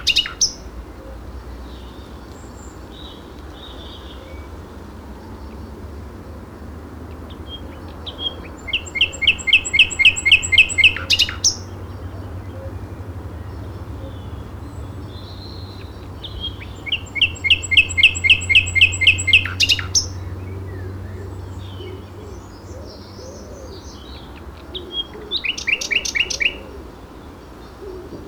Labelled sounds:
Common Nightingale (Luscinia megarhynchos)
- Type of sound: song